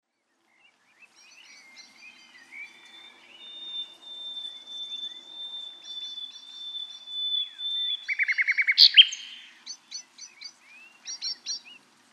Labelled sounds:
Common Nightingale (Luscinia megarhynchos)
- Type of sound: song
- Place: São Lourenço, Setúbal, Setúbal, Portugal
- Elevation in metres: 320
- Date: 2018-05-02 17:30